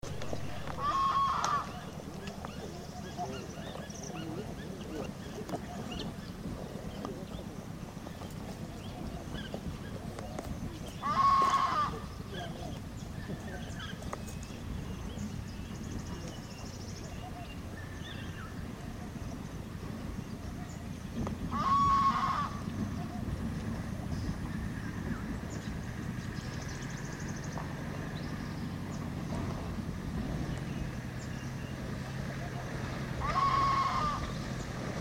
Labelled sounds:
Hadada Ibis (Bostrychia hagedash)
- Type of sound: call, flight call
- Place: Mole National Park, Ghana
- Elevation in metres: 460
- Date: 2017-04-10 09:00
- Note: An odd vocalization that initially had us puzzled